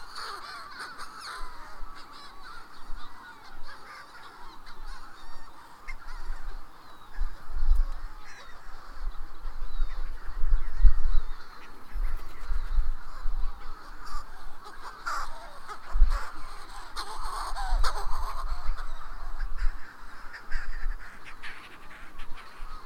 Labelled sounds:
Manx Shearwater (Puffinus puffinus)